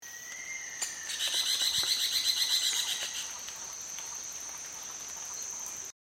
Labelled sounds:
Smoky-brown Woodpecker (Leuconotopicus fumigatus)
- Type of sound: song
- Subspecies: sanguinolentus
- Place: Lancetilla Botanical Garden access road, Honduras
- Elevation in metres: 30
- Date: 2013-10-12 06:30